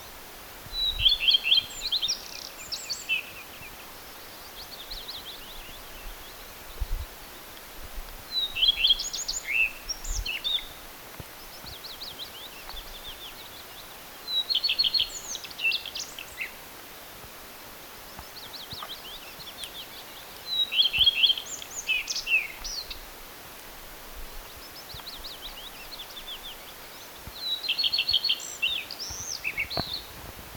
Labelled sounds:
Common Redstart (Phoenicurus phoenicurus)
- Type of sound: song
- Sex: male
- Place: Fjällnäs Härjedalen, Jämtlands län, Sweden
- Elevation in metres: 850
- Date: 2021-06-07 15:30